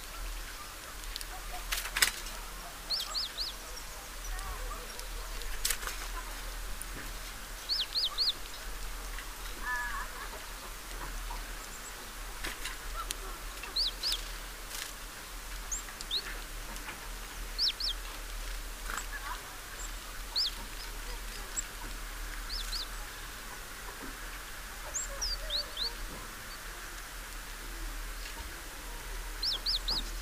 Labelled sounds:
Great Tit (Parus major)
- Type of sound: call